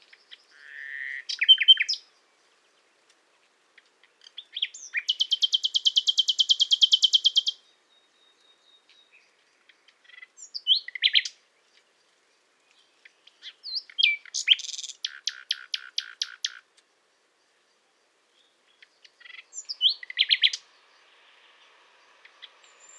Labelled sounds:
Common Nightingale (Luscinia megarhynchos)
- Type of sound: song